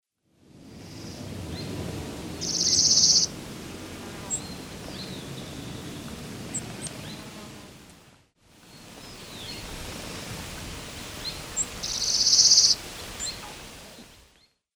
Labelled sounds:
Band-tailed Seedeater (Catamenia analis)
- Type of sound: call, song
- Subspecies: soederstromi
- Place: Pichincha: 2 km E of Calacalí, Ecuador
- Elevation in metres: 2800